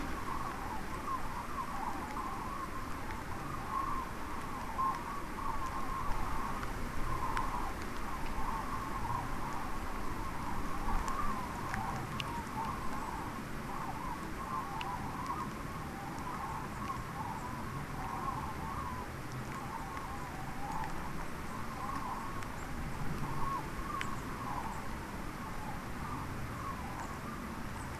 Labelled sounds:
Common Crane (Grus grus)
- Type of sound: call
- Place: Acceglio, Italy
- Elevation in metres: 1400
- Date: 2010-12-19